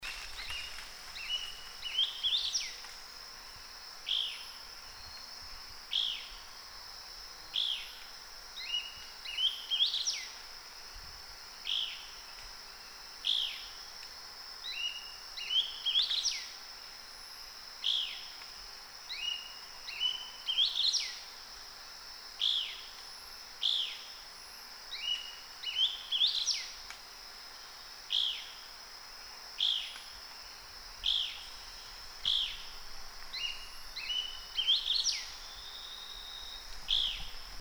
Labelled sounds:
Couch's Kingbird (Tyrannus couchii)
- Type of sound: song
- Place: Chan Chich lodge, Belize
- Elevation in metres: 140
- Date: 2019-03-05 05:49